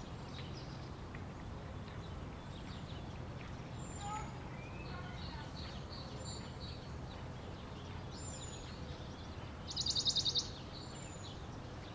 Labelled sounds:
Western Bonelli's Warbler (Phylloscopus bonelli)
- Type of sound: song